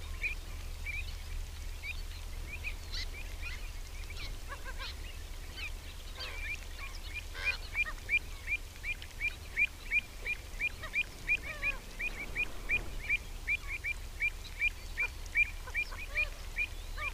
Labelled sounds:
Pied Avocet (Recurvirostra avosetta)